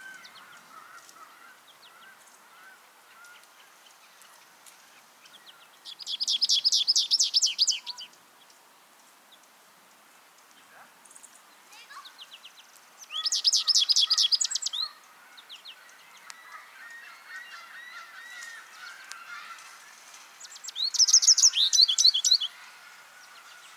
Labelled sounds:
American Goldfinch (Spinus tristis)
- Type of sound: song